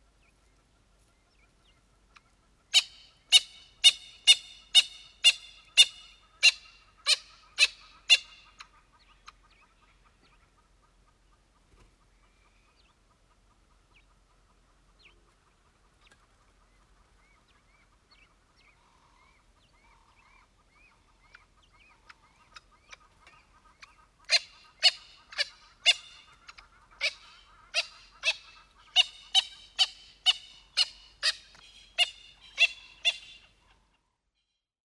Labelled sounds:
Natal Spurfowl (Pternistis natalensis)
- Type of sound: call